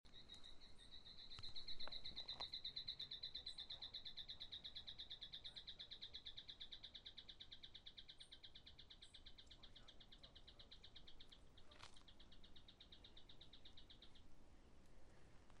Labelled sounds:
Diademed Tapaculo (Scytalopus schulenbergi)
- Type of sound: song
- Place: Corani Aqueduct Road, Cochabamba, Bolivia
- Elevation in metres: 2600
- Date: 2016-09-14 11:30